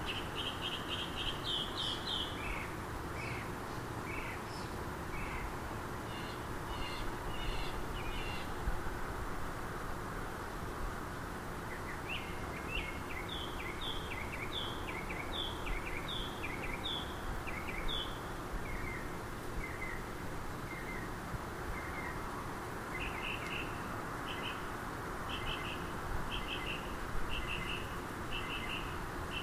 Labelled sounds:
Northern Mockingbird (Mimus polyglottos)
- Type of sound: song